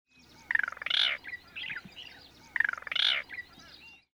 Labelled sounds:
Red-naped Bushshrike (Laniarius ruficeps)
- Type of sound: call
- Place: South of Yabello, Ethiopia
- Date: 2015-12-15 8:30